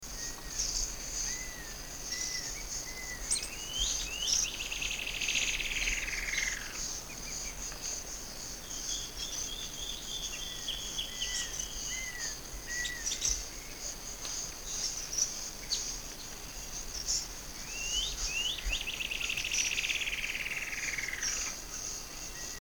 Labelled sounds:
Bluish-slate Antshrike (Thamnomanes schistogynus)
- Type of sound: song
- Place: Madre de Dios; Manu, near Pantiacolla Lodge, Peru
- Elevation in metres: 500
- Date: 2003-10-03